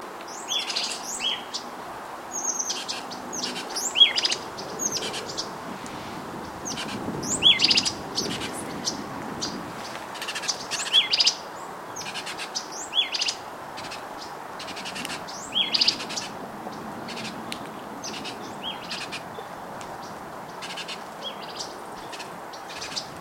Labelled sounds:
Oak Titmouse (Baeolophus inornatus)
- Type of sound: call, song
- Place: Thompson Creek Trail, Claremont, Los Angeles County, California, United States
- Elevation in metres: 460
- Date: 2017-02-26 17:12
- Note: Recorded at the boundary between a residential neighborhood and an open area with hills covered with native chaparral. Recorded at a distance of as little as five meters, although the bird flew off to a distance of about 30 meters by the end of the recording. Equipment: Sony PCM-M10 recorder and a Sennheiser MKE-400 microphone. Edits to the file: trimmed at both ends